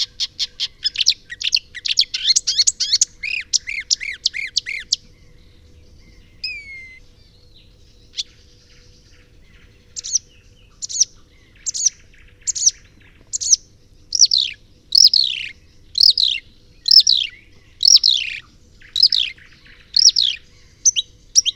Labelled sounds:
Marsh Warbler (Acrocephalus palustris)
- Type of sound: song